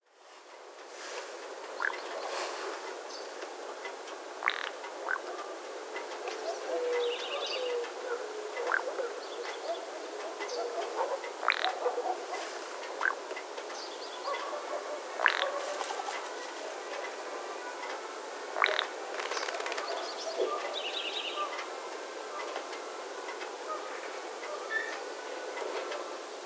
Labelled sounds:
Croaking Ground Dove (Columbina cruziana)
- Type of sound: song
- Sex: female, male
- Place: Villa Esperanza, Chile
- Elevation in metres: 40
- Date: 2019-08-04 18:00